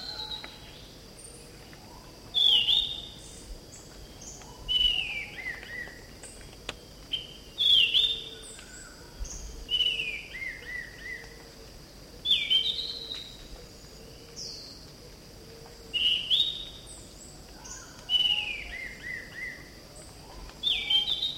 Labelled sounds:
Orange-sided Thrush (Geokichla peronii)
- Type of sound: song
- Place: Lore, East Timor
- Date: 2005-05-11